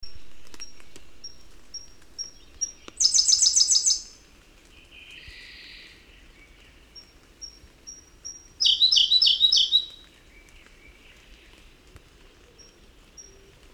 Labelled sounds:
Siberian Blue Robin (Larvivora cyane)
- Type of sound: song
- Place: Dailing, Yichun Shi, Heilongjiang Sheng, China
- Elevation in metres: 260
- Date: 1987-06-17